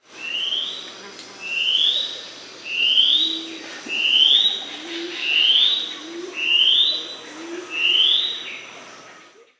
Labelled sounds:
Spectacled Monarch (Symposiachrus trivirgatus)
- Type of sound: song
- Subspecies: melanorrhous
- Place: Daintree National Park (near Kimberley), Queensland, Australia
- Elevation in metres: 160
- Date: 2013-11-02 07:00